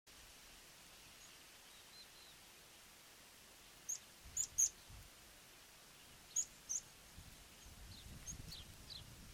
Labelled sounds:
Meadow Pipit (Anthus pratensis)
- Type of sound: call, flight call
- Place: arroyo algarbe, hinojos, huelva, andalucía, Spain
- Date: 2015-12-10